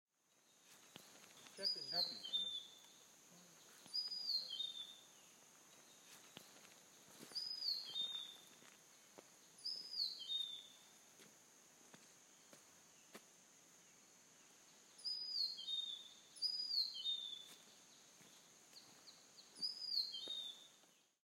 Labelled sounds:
Mountain Wagtail (Motacilla clara)
- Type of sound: song
- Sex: male
- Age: adult
- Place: Kakamega Forest, Central section, Shinyalu, Kakamega County, Kenya
- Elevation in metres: 1600
- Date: 2019-11-25 11:00
- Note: Recorded along main trail, c. 2km from forest edge. Recording confirmed and filtered by James Bradley